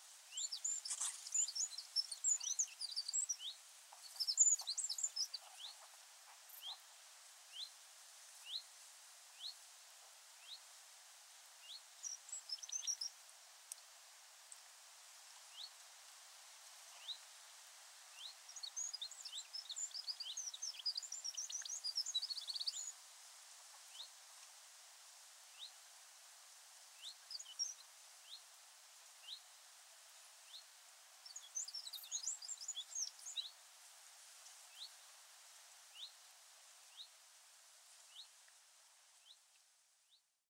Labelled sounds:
Eurasian Wren (Troglodytes troglodytes)